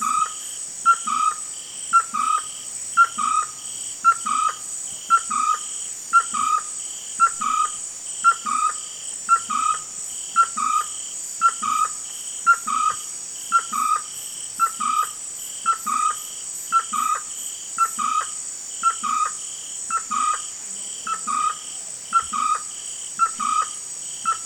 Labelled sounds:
Chestnut-headed Crake (Rufirallus castaneiceps)
- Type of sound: song